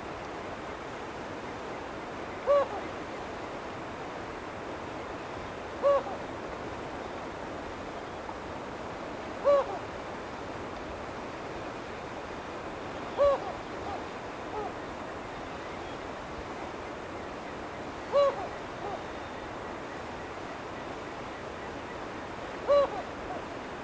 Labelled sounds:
Jocotoco Antpitta (Grallaria ridgelyi)